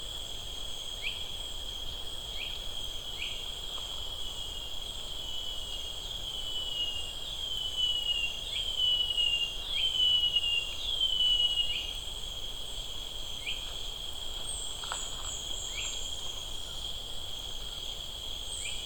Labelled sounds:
Brown-headed Greenlet (Hylophilus brunneiceps)
- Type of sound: song
- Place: Tabajos tracks, Sao Gabriel da Cachoeira, Amazonas, Brazil
- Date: 2006-07-22 09:30
- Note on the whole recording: ID certainty 100%. (Archiv. tape 393 side A track 25 seq. A)